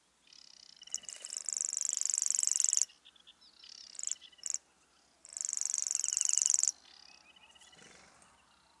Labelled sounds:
Common Grasshopper Warbler (Locustella naevia)
- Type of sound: song
- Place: Lawki Swamp, Biebrza NP, Gm. Trzcianne, moniecki, podlaskie, Poland
- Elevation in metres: 100
- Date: 2020-05-20 18:45